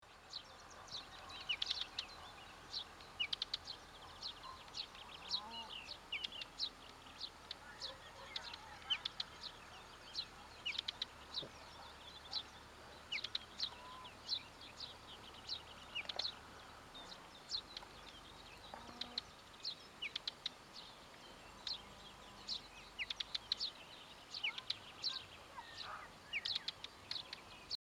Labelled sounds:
Whinchat (Saxicola rubetra)
- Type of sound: song
- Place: Toky, Pidvolochys'kyi district, Ternopil's'ka oblast, Ukraine
- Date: 2021-06-27 21:03